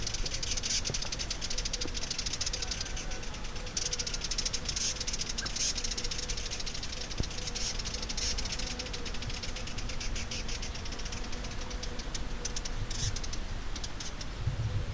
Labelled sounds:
Sardinian Warbler (Curruca melanocephala)
- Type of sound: alarm call
- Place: Lipari (near Filicudi Porto), Provincia di Messina, Sicilia, Italy
- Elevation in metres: 200
- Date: 2021-07-10 07:00